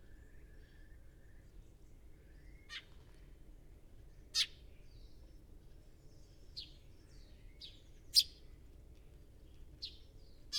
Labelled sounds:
Eurasian Tree Sparrow (Passer montanus)
- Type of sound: call